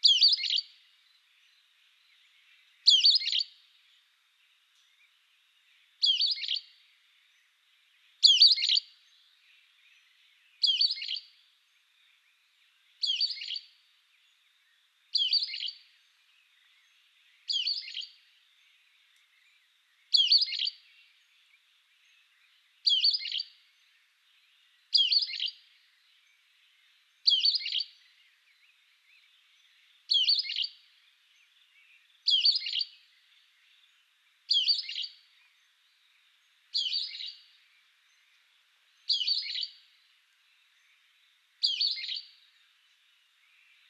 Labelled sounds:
Sulphur-bellied Flycatcher (Myiodynastes luteiventris)
- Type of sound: dawn song